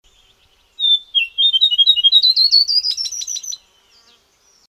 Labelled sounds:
Rusty-bellied Shortwing (Brachypteryx hyperythra)
- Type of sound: song
- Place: Lava, Darjeeling, West Bengal, India
- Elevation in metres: 2100
- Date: 2009-04-30